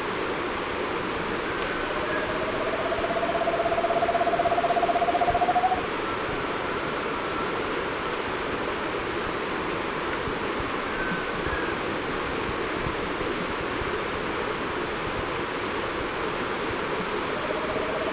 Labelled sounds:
Giant Antpitta (Grallaria gigantea)
- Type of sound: song